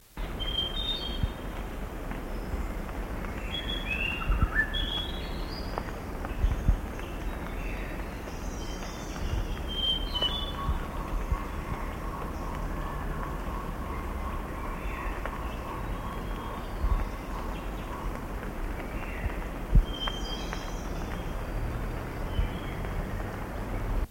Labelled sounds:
White-tailed Robin (Myiomela leucura)
- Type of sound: song
- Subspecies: leucura
- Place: Doi Inthanon, km 37 post, Thailand
- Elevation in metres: 2250
- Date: 1996-05-26
- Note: Previously published on AVoCet as AV4970. Certainty: 100%. ID determined by: not specifically indicated; recordist normally sees birds recorded and indicates if any question; matches XC cuts. GPS: rough estimate; GeoHack